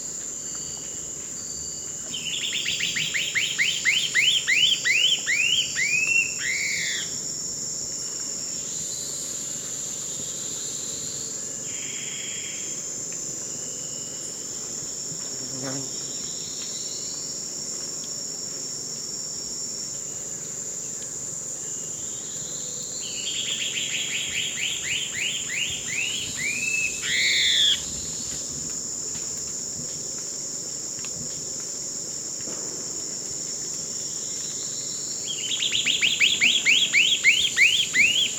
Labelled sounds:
Lunulated Antbird (Oneillornis lunulatus)
- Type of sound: song
- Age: adult
- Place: San Lorenzo, Loreto, Peru
- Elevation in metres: 160
- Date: 2022-11-05 08:30